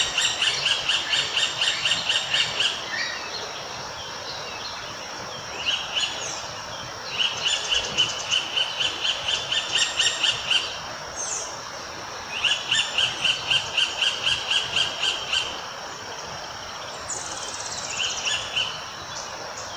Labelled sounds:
Roadside Hawk (Rupornis magnirostris)
- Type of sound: song